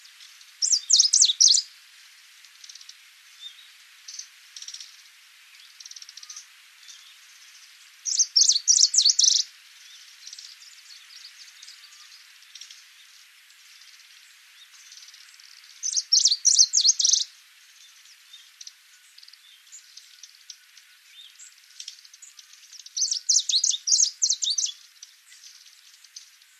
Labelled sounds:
Green Warbler (Phylloscopus nitidus)
- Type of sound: song
- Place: Khar Turan National Park (near Biyārjomand), Shahrud, Semnan, Iran
- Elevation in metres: 1100
- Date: 2019-04-27 08:30